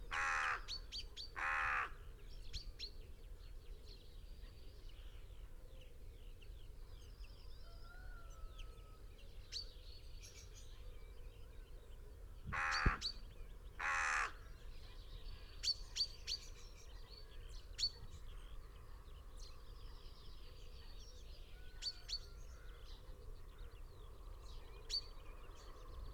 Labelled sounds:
Carrion Crow (Corvus corone)
- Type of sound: call
- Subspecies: corone
- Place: Ryedale District (near Helperthorpe), North Yorkshire, England, United Kingdom
- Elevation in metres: 90
- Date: 2018-03-11 06:17